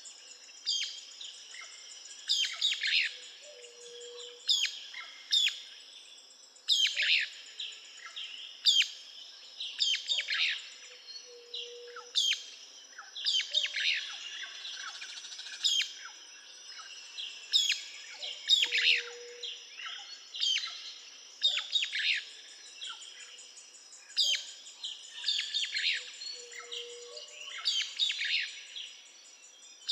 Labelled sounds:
Social Flycatcher (Myiozetetes similis)